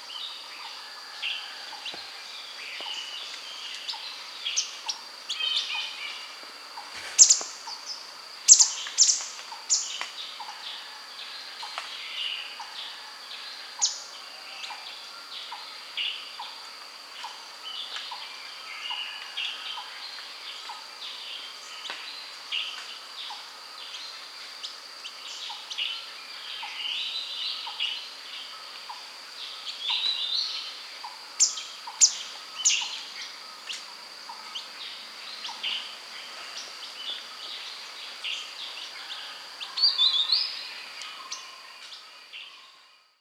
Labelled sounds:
Grey-headed Canary-flycatcher (Culicicapa ceylonensis)